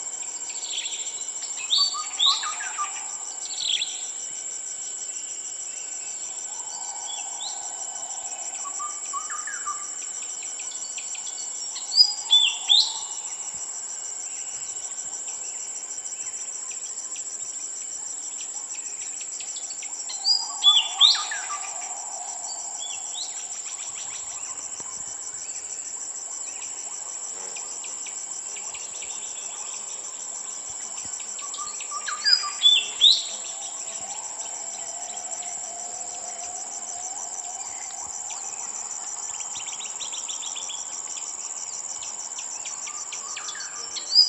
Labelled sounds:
Malaysian Pied Fantail (Rhipidura javanica)